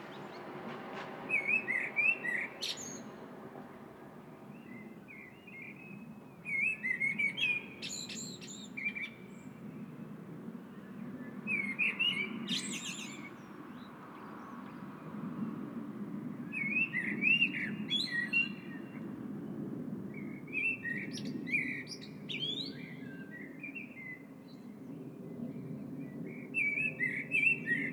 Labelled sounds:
Common Blackbird (Turdus merula)